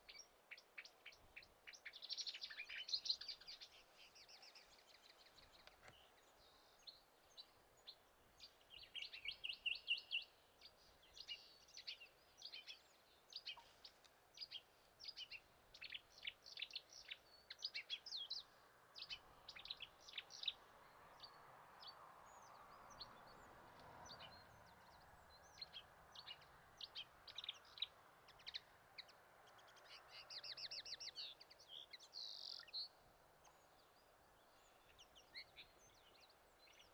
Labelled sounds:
Marsh Warbler (Acrocephalus palustris)
- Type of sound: song